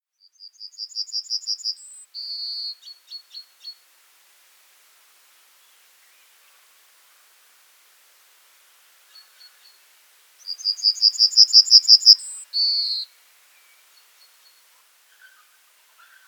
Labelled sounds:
Yellowhammer (Emberiza citrinella)
- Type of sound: song
- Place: Levanger, Levanger, Nord-Trøndelag, Norway
- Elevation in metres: 20
- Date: 2015-04-26 20:00